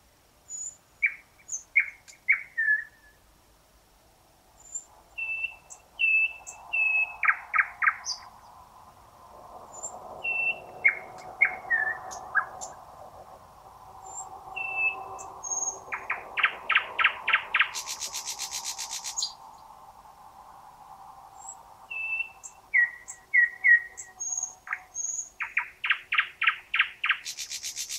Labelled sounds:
Thrush Nightingale (Luscinia luscinia)
- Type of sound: song